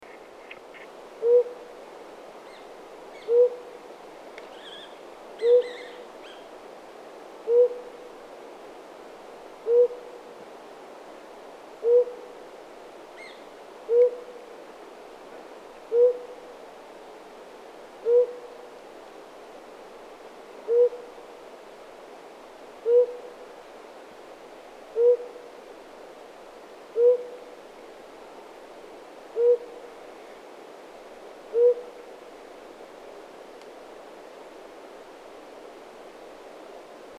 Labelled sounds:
Flammulated Owl (Psiloscops flammeolus)
- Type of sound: call
- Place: Buckhorn Campground, San Gabriel Mountains, Los Angeles County, California, United States
- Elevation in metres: 2000
- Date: 2015-05-07 04:30